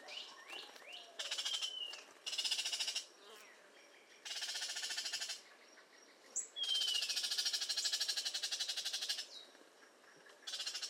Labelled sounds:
Streak-backed Oriole (Icterus pustulatus)
- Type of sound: call